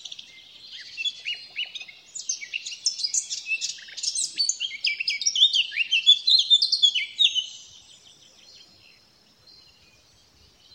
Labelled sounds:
Eurasian Blackcap (Sylvia atricapilla)